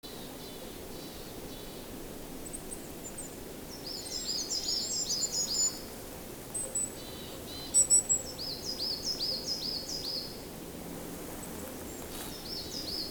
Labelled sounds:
Coal Tit (Periparus ater)
- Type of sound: song
- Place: Urzhumka, Zvenigovsky District, Mari El Republic, Russian Federation
- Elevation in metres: 60
- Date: 2014-03-30 09:30